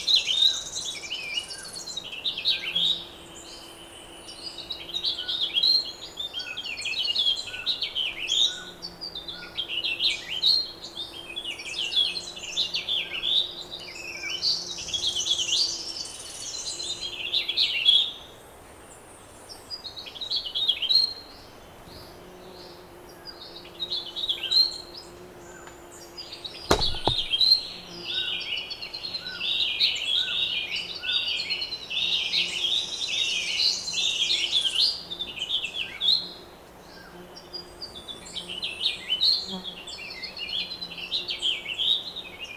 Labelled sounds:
Russet-crowned Warbler (Myiothlypis coronata)